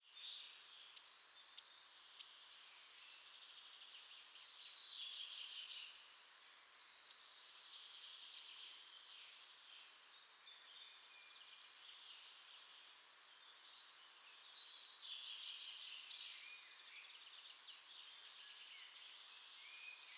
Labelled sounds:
Goldcrest (Regulus regulus)
- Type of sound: song
- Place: Tartu, Tartu City, Tartu maakond, Estonia
- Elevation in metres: 60
- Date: 2021-06-05 10:00